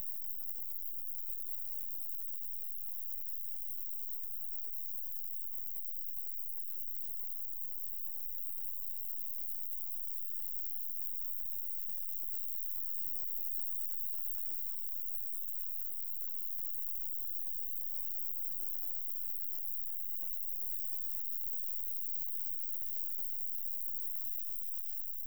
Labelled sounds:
Roesel’s Bush-cricket (Roeseliana roeselii)
- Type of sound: calling song
- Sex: male
- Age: adult
- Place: (Haut Garonne); Pic de l’Escalette above Boutx, 11-VIII-2020 - loc 2, France
- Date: 2020-08-11 11:39